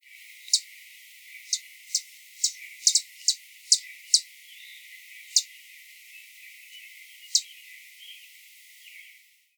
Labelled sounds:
Broad-tailed Hummingbird (Selasphorus platycercus)
- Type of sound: call
- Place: Logan, Cache County, Utah, United States
- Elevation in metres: 1400
- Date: 2011-06-06 20:44
- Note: Natural calls from a lone female-plumaged bird. Heavily edited to reduce noise